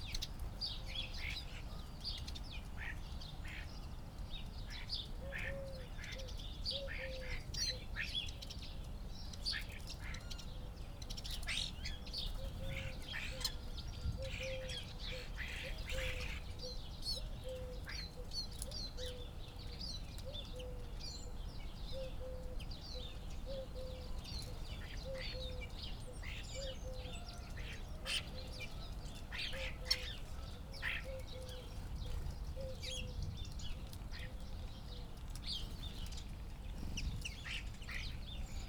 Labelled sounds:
Common Starling (Sturnus vulgaris)
- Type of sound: call